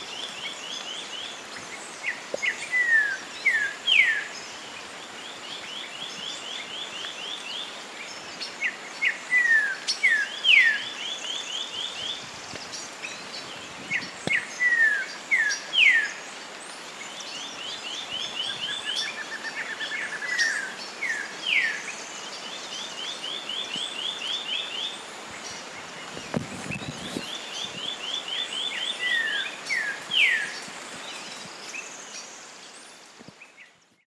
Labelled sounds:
Blue-grey Saltator (Saltator coerulescens)
- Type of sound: song